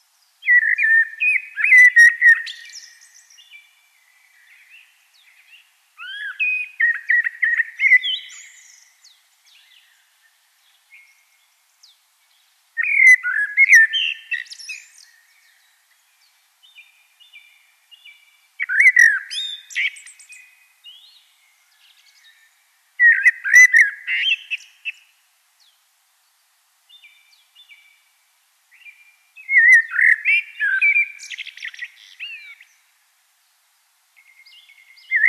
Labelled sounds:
Common Blackbird (Turdus merula)
- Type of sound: song